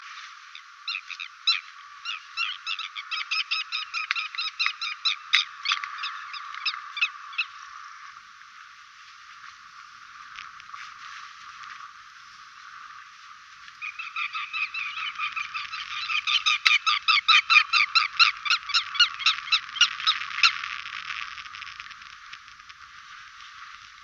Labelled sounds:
Andean Lapwing (Vanellus resplendens)